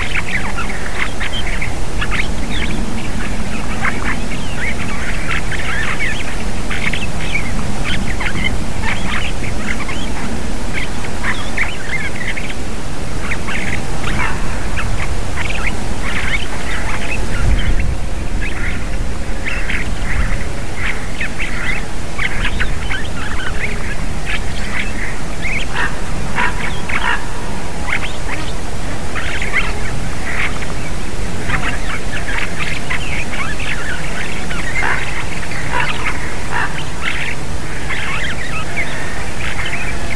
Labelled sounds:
Fieldfare (Turdus pilaris)
- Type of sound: song